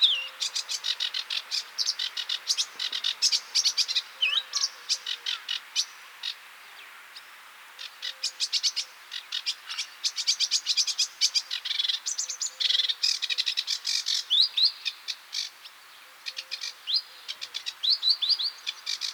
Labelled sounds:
Sedge Warbler (Acrocephalus schoenobaenus)
- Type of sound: song